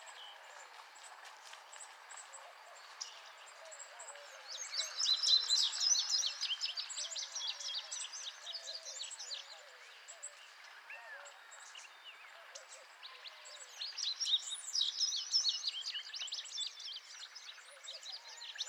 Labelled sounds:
Varied Bunting (Passerina versicolor)